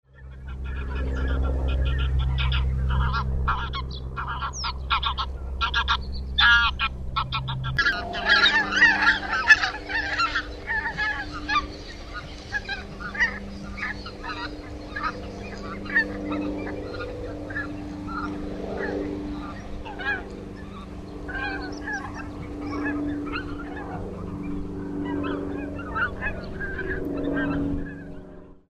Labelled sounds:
Greater White-fronted Goose (Anser albifrons)
- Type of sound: flight call
- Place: Mirandola, Provincia di Modena, Emilia-Romagna, Italy
- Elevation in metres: 10
- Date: 2017-03-03 10:00